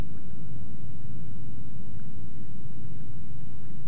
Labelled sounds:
Spotted Flycatcher (Muscicapa striata)
- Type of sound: nocturnal flight call
- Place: Carne, Wexford, County Wexford, Ireland
- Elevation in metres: 0
- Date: 2022-08-08 02:00